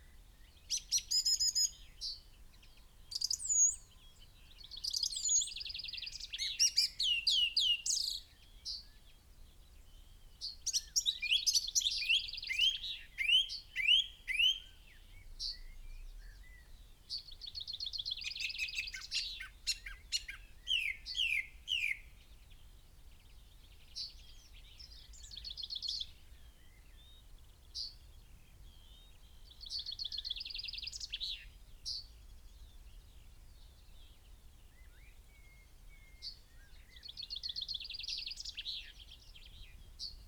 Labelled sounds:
Song Thrush (Turdus philomelos)
- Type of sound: song